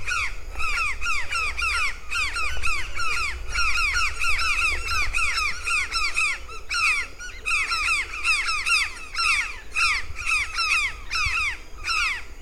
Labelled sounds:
Azure Jay (Cyanocorax caeruleus)
- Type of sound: song